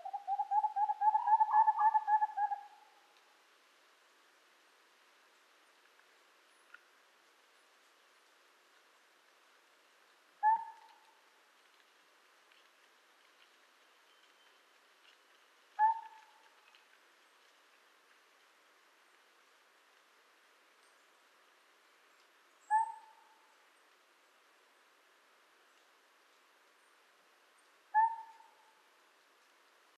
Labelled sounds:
Blue-throated Motmot (Aspatha gularis)
- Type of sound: call